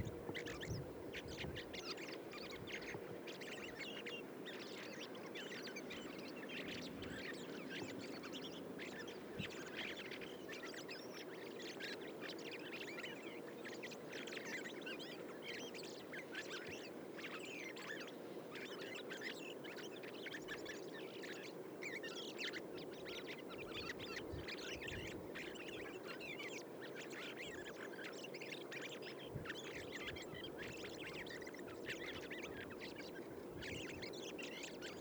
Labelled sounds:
Fieldfare (Turdus pilaris)